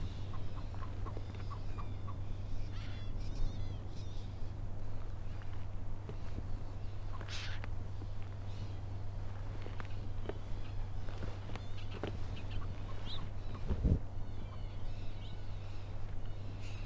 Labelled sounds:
Ashy-headed Goose (Chloephaga poliocephala)
- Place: Ushuaia, Tierra del Fuego, Argentina
- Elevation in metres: 200
- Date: 2022-12-06 17:00